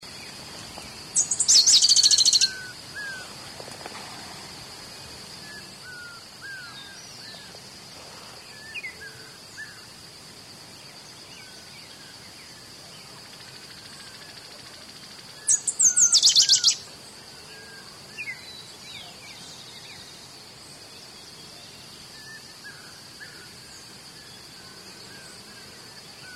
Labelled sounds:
Pale-headed Brushfinch (Atlapetes pallidiceps)
- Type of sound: song
- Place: Azuay: upper Yunguilla Valley, Ecuador
- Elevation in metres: 1700
- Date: 2001-03-23 08:45